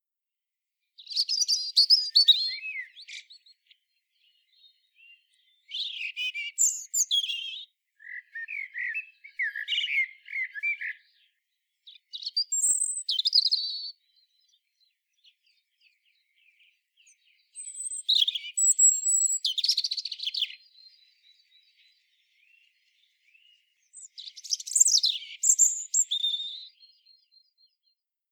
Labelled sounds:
European Robin (Erithacus rubecula)
- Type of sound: song
- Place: Mülheim, Ruhrgebiet, Nordrhein-Westfalen, Germany
- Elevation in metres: 40
- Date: 2016-04-10 15:38